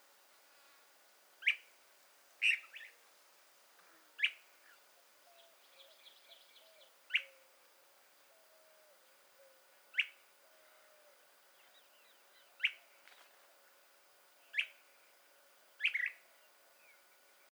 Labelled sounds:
Brown-crested Flycatcher (Myiarchus tyrannulus)
- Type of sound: call